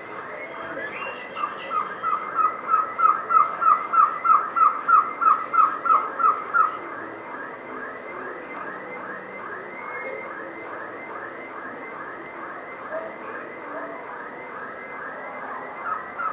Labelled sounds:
Gartered Trogon (Trogon caligatus)
- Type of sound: song